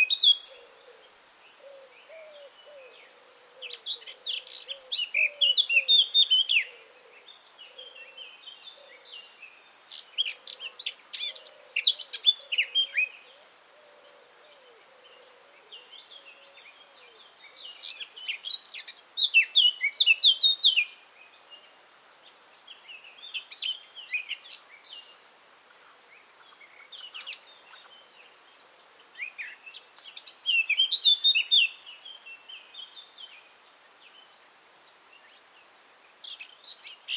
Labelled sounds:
Eurasian Blackcap (Sylvia atricapilla)
- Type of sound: song